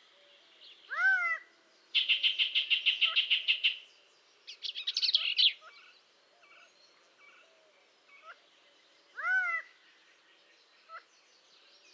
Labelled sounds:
Gambel's Quail (Callipepla gambelii)